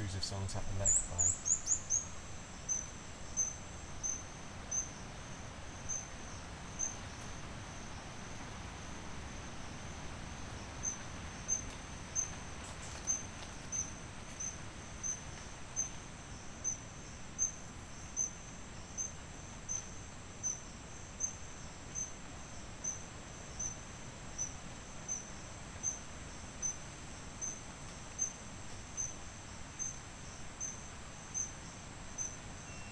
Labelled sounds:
Needle-billed Hermit (Phaethornis philippii)
- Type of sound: song